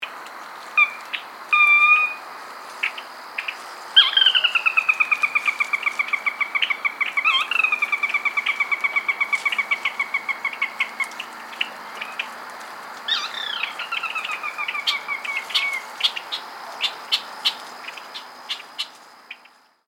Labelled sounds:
Sora (Porzana carolina)
- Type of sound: call
- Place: Minnesota Valley NWR, Old Cedar Ave Bridge, Hennepin, Minnesota, United States
- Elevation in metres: 220
- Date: 2012-09-01 07:23